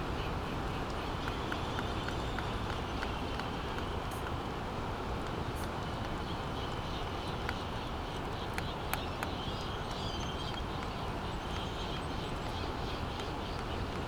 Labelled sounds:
Laysan Albatross (Phoebastria immutabilis)
- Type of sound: display